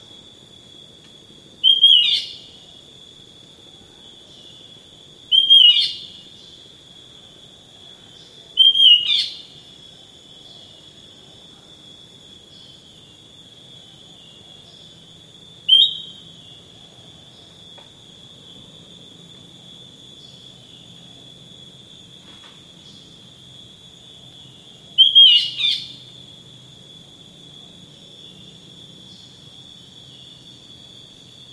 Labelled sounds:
Javan Black-capped Babbler (Pellorneum capistratum)
- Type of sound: call, song
- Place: Carita, Kabupaten Pandeglang, Banten, Indonesia
- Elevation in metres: 10
- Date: 2015-05-16 08:00